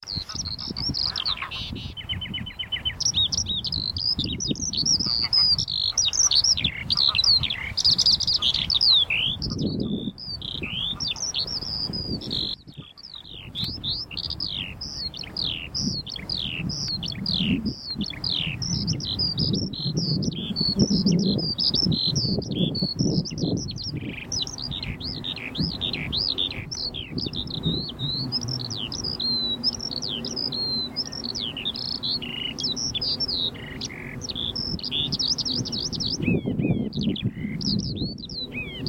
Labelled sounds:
Eurasian Skylark (Alauda arvensis)
- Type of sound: song
- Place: Wesel (near Xanten), Düsseldorf, North Rhine-Westphalia, Germany
- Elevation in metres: 60
- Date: 2011-04-01 08:00